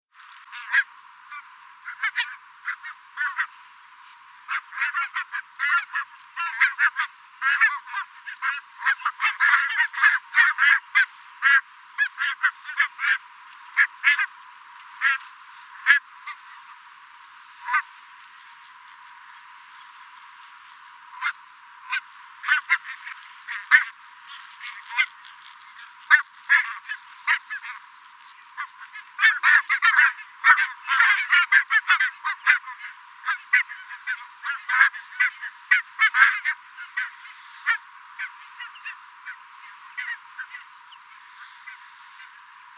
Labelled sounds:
Barnacle Goose (Branta leucopsis)
- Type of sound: call
- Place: Ottenby, Öland, Sweden
- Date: 2008-10-09